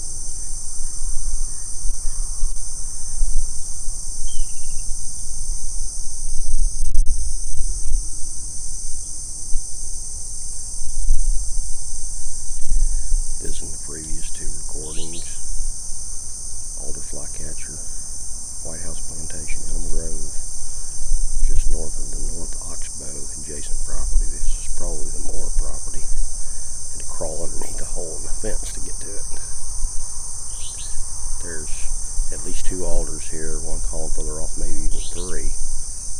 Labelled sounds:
Alder Flycatcher (Empidonax alnorum)